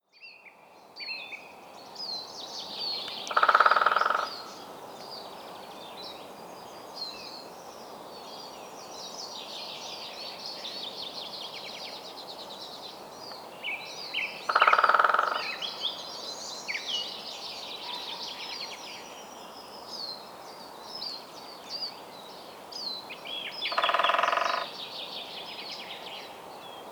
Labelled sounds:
Great Spotted Woodpecker (Dendrocopos major)
- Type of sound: aberrant, drumming
- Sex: male
- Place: Porvarinlahti, Helsinki, Uusimaa, Finland
- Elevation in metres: 10
- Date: 2020-04-10 07:00
- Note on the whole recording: Exceptionally long drumming sets, up to 1,03 sec at 48''